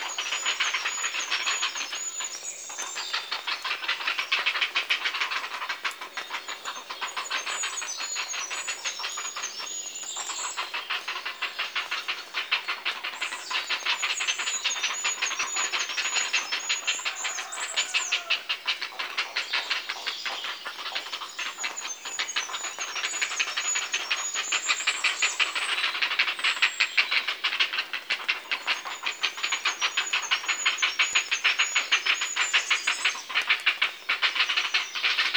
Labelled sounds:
Grey Heron (Ardea cinerea)